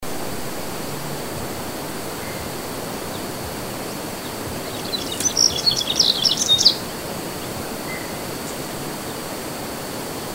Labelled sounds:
White-fronted Black Chat (Oenanthe albifrons)
- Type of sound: song
- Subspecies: frontalis
- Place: Mole National Park, Ghana
- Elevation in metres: 500
- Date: 2010-03-06